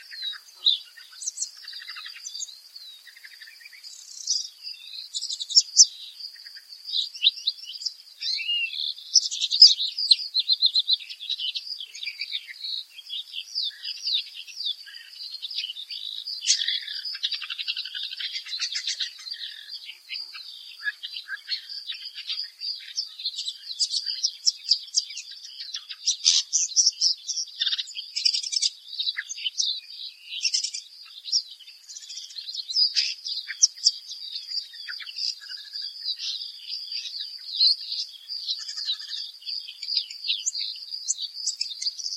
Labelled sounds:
Red-backed Shrike (Lanius collurio)
- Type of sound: song